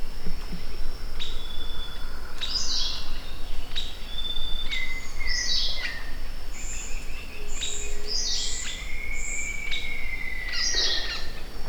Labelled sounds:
Ochre-bellied Flycatcher (Mionectes oleagineus)
- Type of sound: song
- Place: Pooks Hill Lodge (near Springfield), Cayo District, Belize
- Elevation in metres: 90
- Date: 2023-04-21 06:11